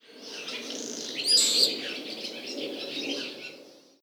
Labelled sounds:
Pallid Swift (Apus pallidus)
- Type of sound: call
- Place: Cordes-sur-Ciel, Tarn, Occitanie, France
- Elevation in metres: 280
- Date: 2018-05-22 07:30